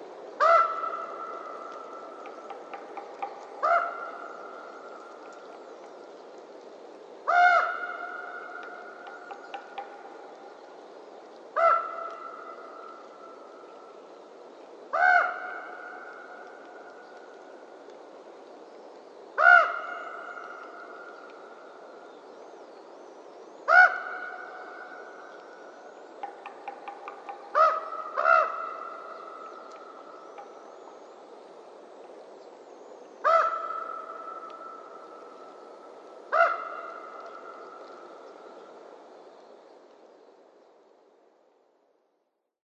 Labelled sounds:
Northern Raven (Corvus corax)